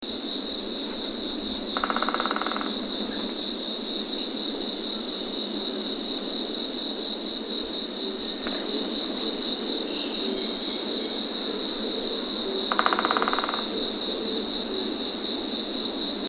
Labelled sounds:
Okinawa Woodpecker (Dendrocopos noguchii)
- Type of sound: drumming
- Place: Oku area, Kunigami, Okinawa Prefecture, Japan
- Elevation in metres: 190
- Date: 2013-06-13 06:26